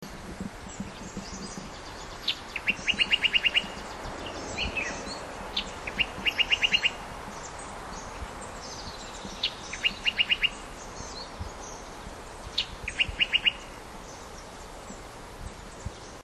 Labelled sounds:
African Yellow Warbler (Iduna natalensis)
- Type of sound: song
- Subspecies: massaica
- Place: Kitisuru, Nairobi, Kenya
- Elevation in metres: 1740
- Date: 2011-02-05 09:30